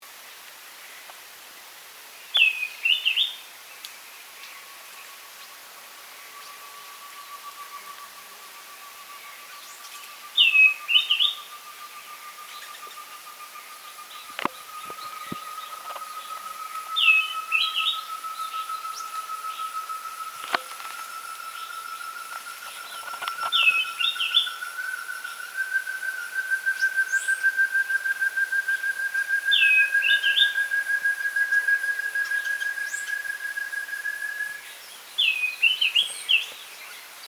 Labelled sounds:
Cryptic Antthrush (Chamaeza meruloides)
- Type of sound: song
- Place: Red Trail, Reserva Ecologica Guapiaçu, RJ, Brazil
- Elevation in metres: 900
- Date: 2017-10-21 15:30